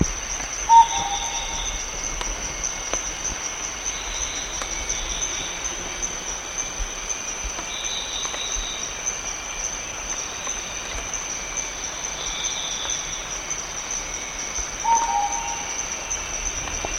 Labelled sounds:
Sulawesi Cuckoo (Cuculus crassirostris)
- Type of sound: song
- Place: Sulawesi; Lore Lindu NP, just before the Anaso turning, Indonesia
- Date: 2000-04-07
- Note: Previously published on AVoCet as AV5013. Certainty: 100%. ID determined by: Not seen. [Ed.: similar to XC 19876 but that is a 3-note, quicker-paced call than this two-note version]. GPS: Xeno-canto